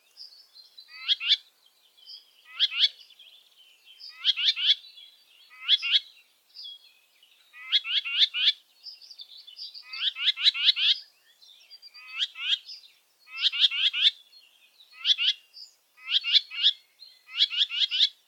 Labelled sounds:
Common Whitethroat (Curruca communis)
- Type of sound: alarm call, call
- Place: Rhein-Sieg-Kreis (near Bonn), Köln, Nordrhein-Westfalen, Germany
- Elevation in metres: 180
- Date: 2020-04-26 08:30